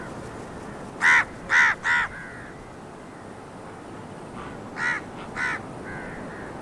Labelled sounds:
House Crow (Corvus splendens)
- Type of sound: flight call
- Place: Dahariz birds watching (near Salalah), Dhofar Governorate, Oman
- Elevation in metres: 0
- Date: 2023-10-29 15:00